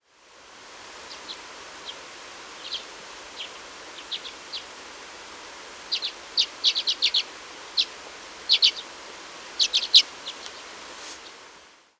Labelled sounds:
Common Redpoll (Acanthis flammea)
- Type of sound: flight call
- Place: Sandvika, Lierne, Trøndelag, Norway
- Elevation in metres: 480
- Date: 2021-10-22 13:05